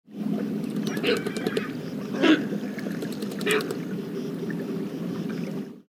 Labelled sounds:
Pygmy Cormorant (Microcarbo pygmaeus)
- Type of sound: flight call
- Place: Općina Pag, Zadarska županija, Croatia
- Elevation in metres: 110
- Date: 2020-08-18 06:00